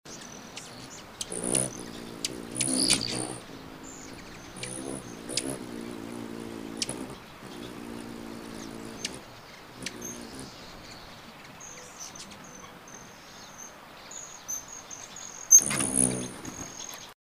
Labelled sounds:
Rufous Hummingbird (Selasphorus rufus)
- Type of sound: call
- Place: Portal, Arizona, United States
- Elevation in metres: 1400
- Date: 2013-04-13 07:14
- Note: adult male wing whine and calls at a feeder; Individual No 3 recorded today; mugged by a Blue-throated at the end of the recording